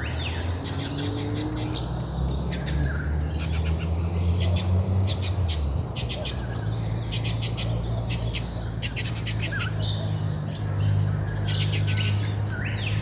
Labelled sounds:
Brown Honeyeater (Lichmera indistincta)
- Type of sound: call